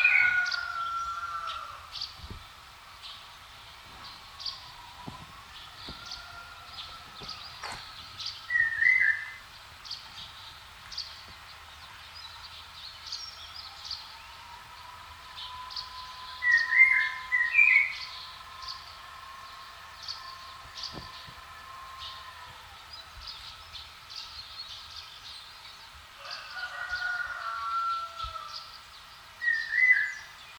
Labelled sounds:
Plain Laughingthrush (Pterorhinus davidi)
- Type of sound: imitation